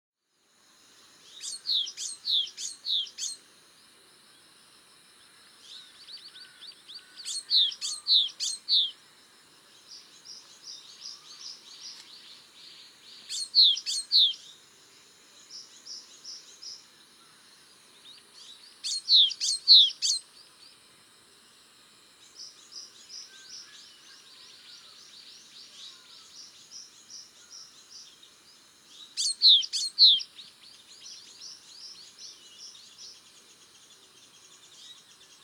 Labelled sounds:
Japanese Tit (Parus minor)
- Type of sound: song
- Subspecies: nigriloris
- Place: Banna Park, Ishigaki-jima, Japan
- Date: 2015-05-27 6:30